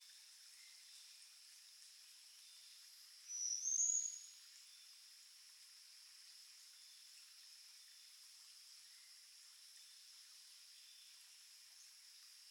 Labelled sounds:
Rufous-chested Flycatcher (Ficedula dumetoria)
- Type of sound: song
- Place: SAFE project, Sabah, Borneo, Malaysia
- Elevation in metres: 180
- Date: 2015-02-02 07:30